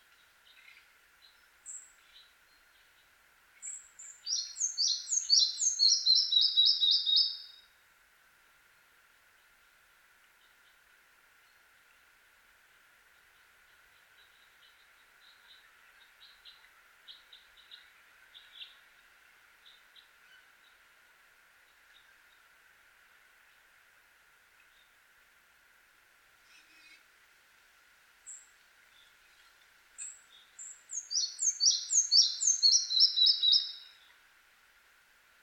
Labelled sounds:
Red-breasted Flycatcher (Ficedula parva)
- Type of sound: song